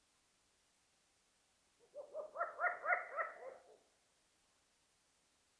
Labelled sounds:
Long-eared Owl (Asio otus)
- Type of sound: alarm call
- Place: Nanchez, Jura, Bourgogne-Franche-Comté, France
- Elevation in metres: 1000
- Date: 2021-03-27 01:00